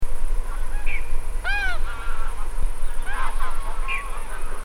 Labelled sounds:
Little Bittern (Ixobrychus minutus)
- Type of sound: call
- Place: Siemianówka Reservoir, Podlaskie Voivodeship, Poland
- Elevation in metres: 140
- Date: 2013-07-31 21:00